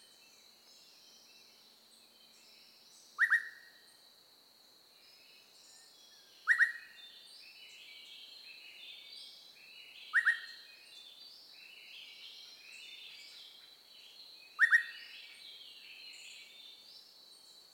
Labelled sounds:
Schwartz's Antthrush (Chamaeza turdina)